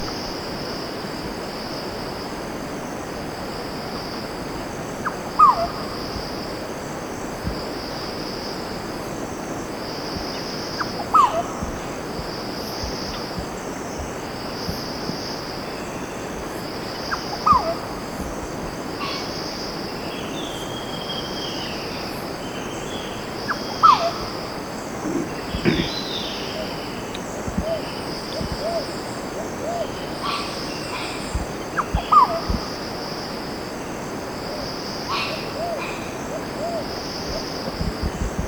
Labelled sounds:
Dusky-brown Oriole (Oriolus phaeochromus)
- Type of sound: song
- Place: Kali Batu Putih, Halmahera, Indonesia
- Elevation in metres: 90
- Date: 1997-08-02